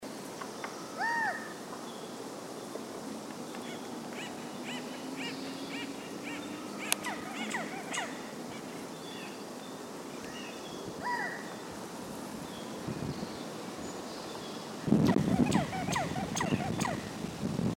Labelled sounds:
California Quail (Callipepla californica)
- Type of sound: call
- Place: Pinnacles National Park, San Benito County, California, United States
- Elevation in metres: 480
- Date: 2019-05-21 09:00
- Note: Acorn woodpeckers are doing something like a community call